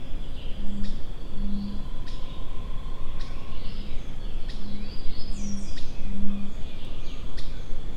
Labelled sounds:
Red-ruffed Fruitcrow (Pyroderus scutatus)
- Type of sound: song
- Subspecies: scutatus
- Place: Brejal, Bananal, São Paulo, Brazil
- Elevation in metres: 1200
- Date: 2019-10-30 06:20